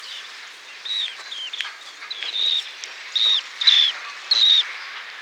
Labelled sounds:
Dunlin (Calidris alpina)
- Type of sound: flight call
- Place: Lège-Cap-Ferret, Gironde, Nouvelle-Aquitaine, France
- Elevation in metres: 10
- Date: 2019-10-23 09:00